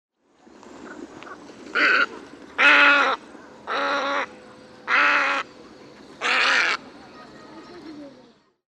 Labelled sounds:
Little Egret (Egretta garzetta)
- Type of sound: call
- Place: Lake Awassa, Ethiopia
- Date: 2015-12-16 18:00